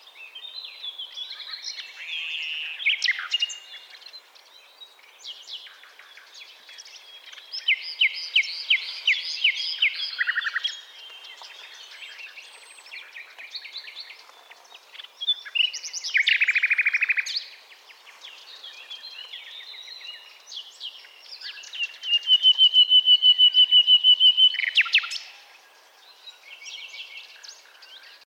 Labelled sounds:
Common Nightingale (Luscinia megarhynchos)
- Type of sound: song